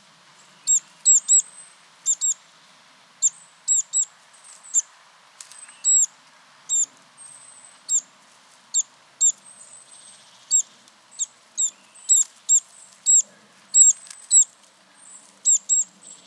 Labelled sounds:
European Crested Tit (Lophophanes cristatus)
- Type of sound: begging call